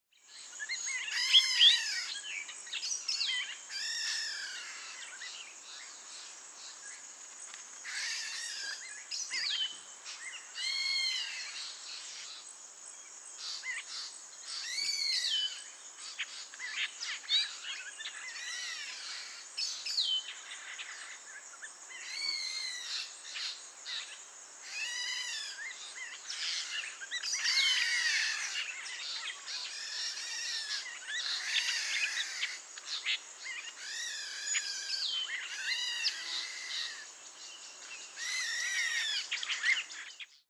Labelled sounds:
Miombo Blue-eared Starling (Lamprotornis elisabeth)